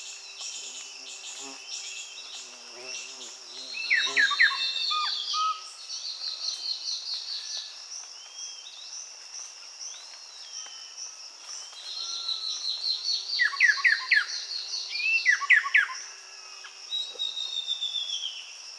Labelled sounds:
Large-headed Flatbill (Ramphotrigon megacephalum)
- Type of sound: song